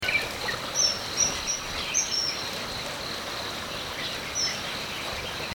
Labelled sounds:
Common Kingfisher (Alcedo atthis)
- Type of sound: call
- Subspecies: bengalensis
- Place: Shanhua Township, Taiwan
- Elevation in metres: 0
- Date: 2008-02-21